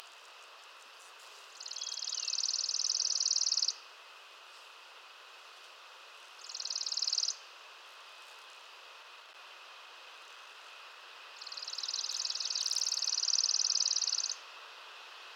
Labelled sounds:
Dark-eyed Junco (Junco hyemalis)
- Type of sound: song
- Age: adult
- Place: Apache County, Arizona, United States
- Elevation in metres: 3100
- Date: 2020-05-30 13:38